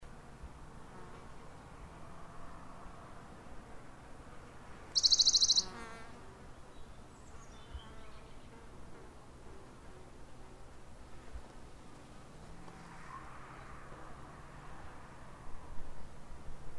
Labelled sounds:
Western Bonelli's Warbler (Phylloscopus bonelli)
- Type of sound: song
- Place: Port del Bruc, Anoia, Catalonia, Spain
- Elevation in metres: 700
- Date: 2010-04-19 12:20